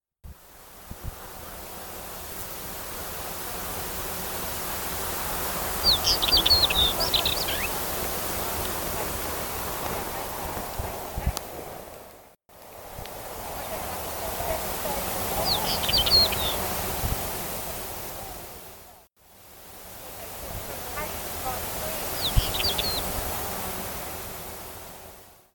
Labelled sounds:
Northern Wheatear (Oenanthe oenanthe)
- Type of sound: song
- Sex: male
- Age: adult
- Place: Isle of Wight (near West High Down), Isle of Wight, England, United Kingdom
- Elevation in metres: 90
- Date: 2020-05-20 09:30
- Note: 00:05. 00:14. 00:21